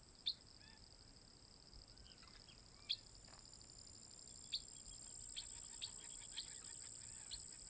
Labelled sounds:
Chestnut-capped Blackbird (Chrysomus ruficapillus)
- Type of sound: call
- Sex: female
- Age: adult
- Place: Arroyo Barú, Colón Department, Entre Rios, Argentina
- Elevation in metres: 30
- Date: 2022-10-01 15:00